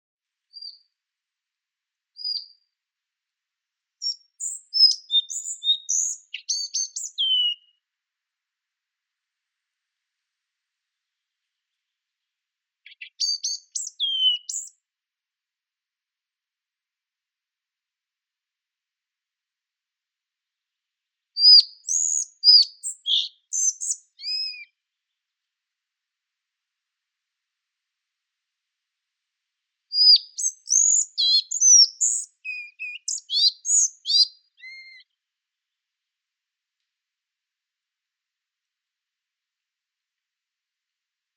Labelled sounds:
Collared Flycatcher (Ficedula albicollis)
- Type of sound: song
- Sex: male
- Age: adult
- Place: Białowieża Forest, Poland
- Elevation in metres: 150
- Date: 2020-05-17 11:00